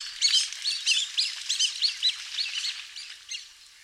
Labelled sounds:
Black-bellied Whistling Duck (Dendrocygna autumnalis)
- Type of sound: alarm call
- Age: adult
- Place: Paredones, Ahome, Sinaloa, Mexico
- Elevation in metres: 0
- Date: 2020-03-08 12:30
- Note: wiltronics mono amplified tascam DR05 audacity normalized at -10 db and aufilter to remove low noise